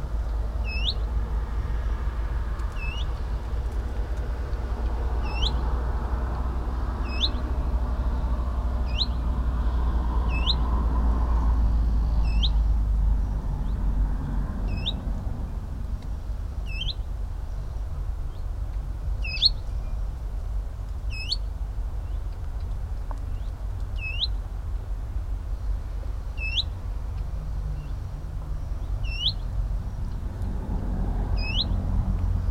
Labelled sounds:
Willow Warbler (Phylloscopus trochilus)
- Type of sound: call